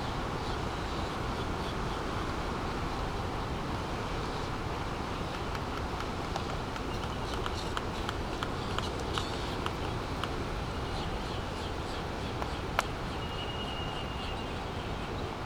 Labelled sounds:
Laysan Albatross (Phoebastria immutabilis)
- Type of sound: display